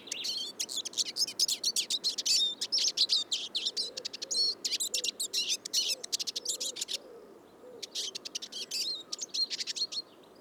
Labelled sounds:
Eurasian Siskin (Spinus spinus)
- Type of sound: song